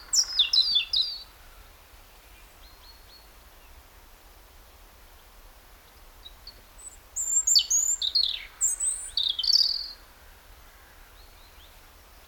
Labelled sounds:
European Robin (Erithacus rubecula)
- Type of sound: song